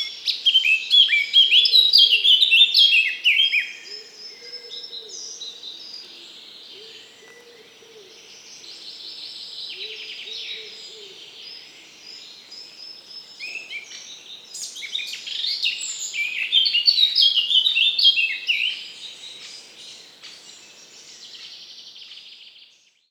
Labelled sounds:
Eurasian Blackcap (Sylvia atricapilla)
- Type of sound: song